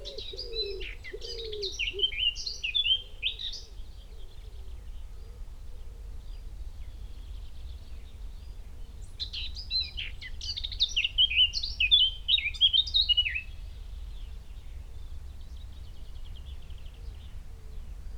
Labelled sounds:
Eurasian Blackcap (Sylvia atricapilla)
- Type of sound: song